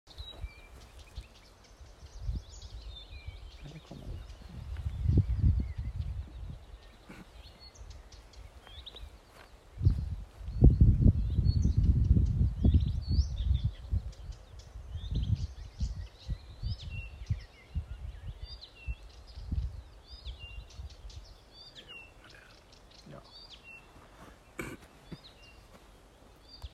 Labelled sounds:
Blyth's Reed Warbler (Acrocephalus dumetorum)
- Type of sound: song
- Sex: male
- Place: Mörbylånga Municipality, Kalmar län, Sweden
- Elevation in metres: 10
- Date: 2021-05-22 12:56